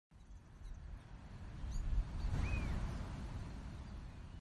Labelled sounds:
Chilean Elaenia (Elaenia chilensis)
- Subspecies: chilensis
- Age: adult
- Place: Humedal de Mantagua, Valparaiso, Región de Valparaíso, Chile
- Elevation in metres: 10
- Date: 2020-09-12 16:00